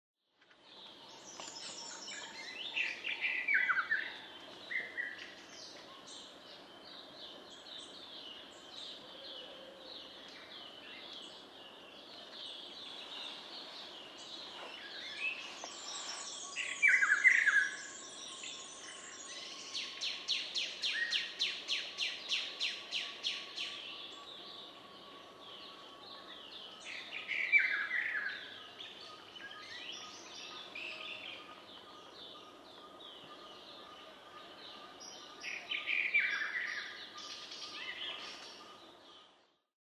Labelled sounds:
Chorister Robin-Chat (Cossypha dichroa)
- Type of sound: song
- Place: Dlinza Forest Nature Reserve, Kwazulu-Natal, South Africa
- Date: 2014-11-01 10:00